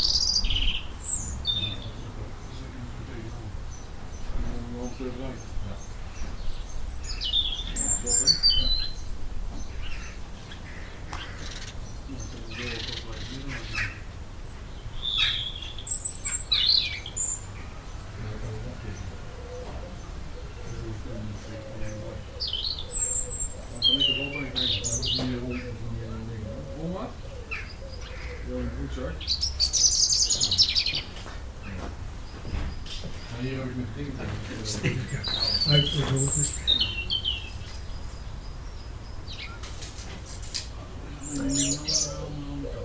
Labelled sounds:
European Robin (Erithacus rubecula)
- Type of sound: song